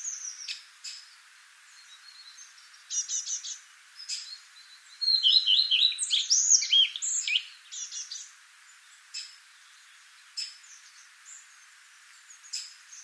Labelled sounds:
Common Redstart (Phoenicurus phoenicurus)
- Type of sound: Song